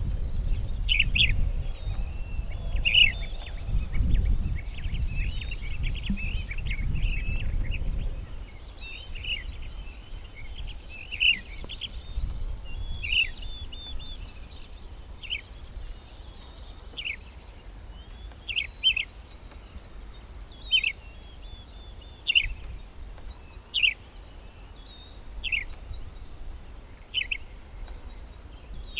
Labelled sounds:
Eastern Clapper Lark (Mirafra fasciolata)
- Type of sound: call